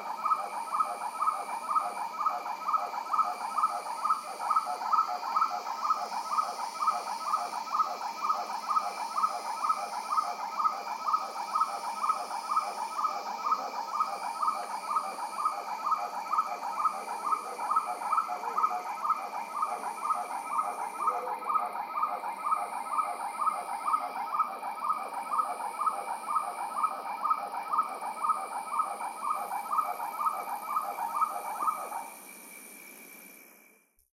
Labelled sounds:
Spot-winged Wood Quail (Odontophorus capueira)
- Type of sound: song